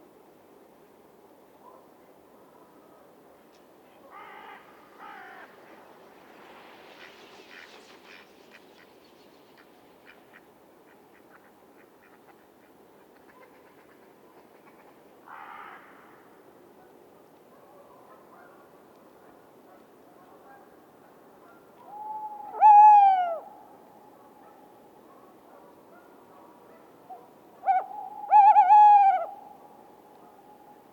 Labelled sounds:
Tawny Owl (Strix aluco)